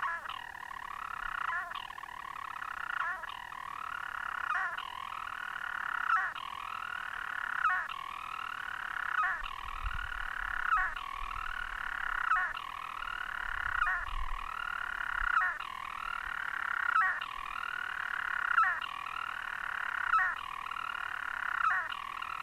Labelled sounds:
European Storm Petrel (Hydrobates pelagicus)
- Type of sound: song